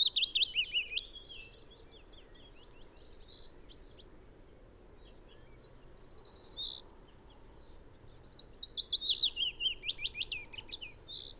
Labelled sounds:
Willow Warbler (Phylloscopus trochilus)
- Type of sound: song